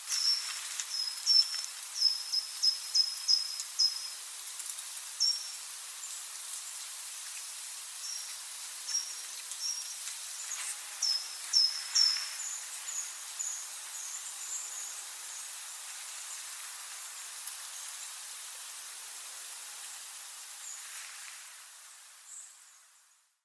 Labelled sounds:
Short-toed Treecreeper (Certhia brachydactyla)
- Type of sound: call
- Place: Königstuhl Heidelberg, Germany
- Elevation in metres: 550
- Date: 2021-11-24 10:44